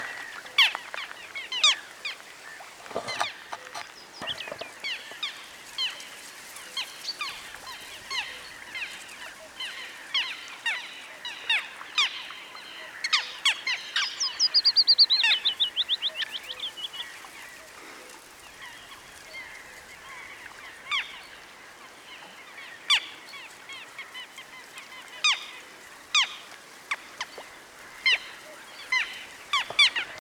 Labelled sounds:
Little Gull (Hydrocoloeus minutus)
- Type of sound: call
- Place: Kontiolahti (near Jukajoki), Joensuu sub-region, North Karelia, Finland
- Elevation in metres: 100
- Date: 2022-05-26 11:00